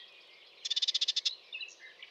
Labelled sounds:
Melodious Warbler (Hippolais polyglotta)
- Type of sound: call, flight call, rattle call
- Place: Fontainebleau, Seine-et-Marne, Île-de-France, France
- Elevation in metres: 130
- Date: 2020-05-18 06:00